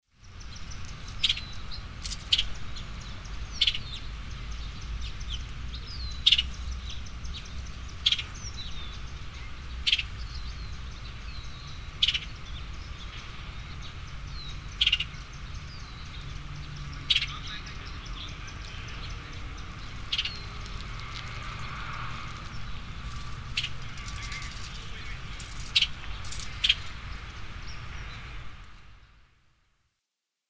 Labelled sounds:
Summer Tanager (Piranga rubra)
- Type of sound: call
- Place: Himmel Park, Tucson, Pima County, Arizona, United States
- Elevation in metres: 750
- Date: 2020-08-27 07:56
- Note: Calls from female-plumaged individual in a palm tree. Recorded with iPhone 8